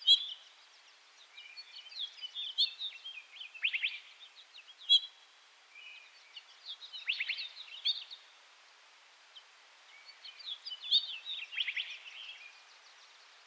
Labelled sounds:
Hooded Oriole (Icterus cucullatus)
- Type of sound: call